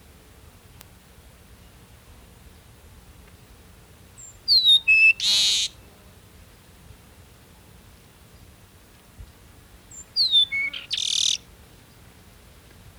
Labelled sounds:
Peruvian Meadowlark (Leistes bellicosus)
- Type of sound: song